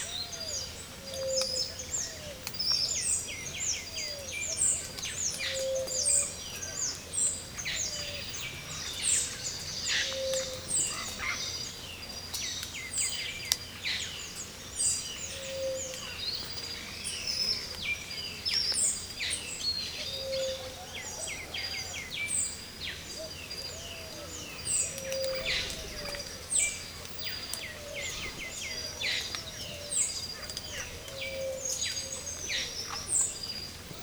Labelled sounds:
Chestnut-vented Conebill (Conirostrum speciosum)